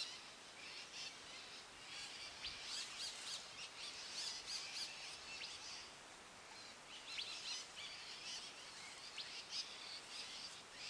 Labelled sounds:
Blue-winged Parakeet (Psittacula columboides)
- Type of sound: call